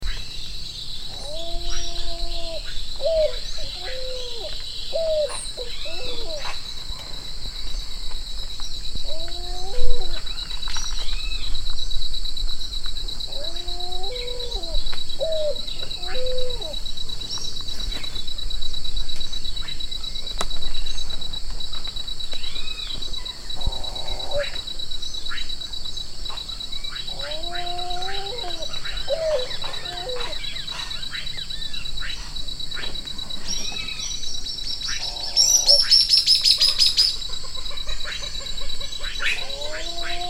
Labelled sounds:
Picazuro Pigeon (Patagioenas picazuro)
- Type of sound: song
- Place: Reserva Ecológica de Guapi Açu (REGUA), RJ, Brazil
- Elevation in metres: 30
- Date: 2014-09-19 06:32
- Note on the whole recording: Typical song from a bird high up in advanced secondary canopy. Signal amplified a few dB